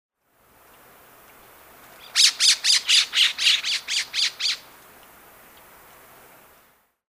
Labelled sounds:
Woodhouse's Scrub Jay (Aphelocoma woodhouseii)
- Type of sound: flight call
- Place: Red Rock Canyon National Conservation Area, Clark County, Nevada, United States
- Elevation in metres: 1100
- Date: 2018-01-16 08:30